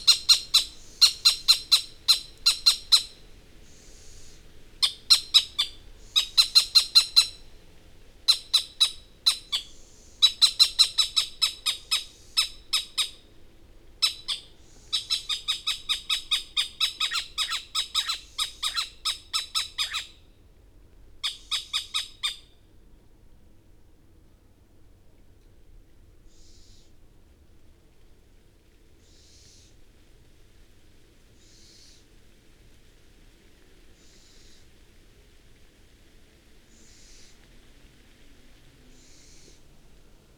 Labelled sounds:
Little Owl (Athene noctua)
- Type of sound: alarm call, call
- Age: juvenile
- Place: Ryedale District (near Helperthorpe), North Yorkshire, England, United Kingdom
- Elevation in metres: 70
- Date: 2017-07-01 22:23
- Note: Little owl calls ... not filtered ... parabolic ... adult and fledgling calls ... recorded close to nest site ... background noise from breeze and rustling leaves